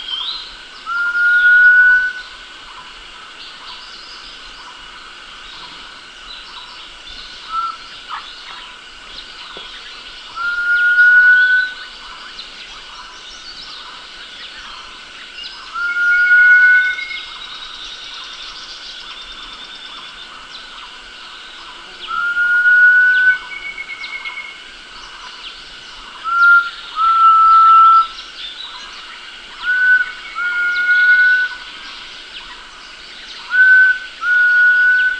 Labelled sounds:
Rufous-throated Partridge (Arborophila rufogularis)
- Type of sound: song